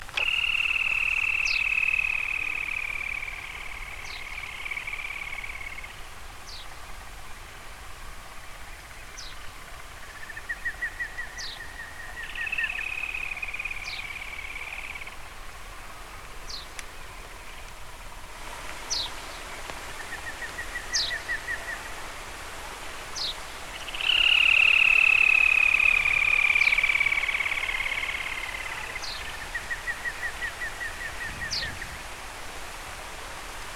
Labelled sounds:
Rufous-sided Crake (Laterallus melanophaius)
- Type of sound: ID certainty 80%. (Archiv. tape 334 side B track 19 seq. A)